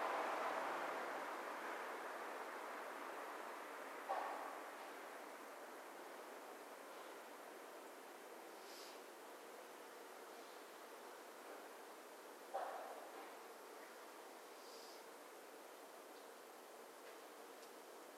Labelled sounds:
Hooded Crow (Corvus cornix)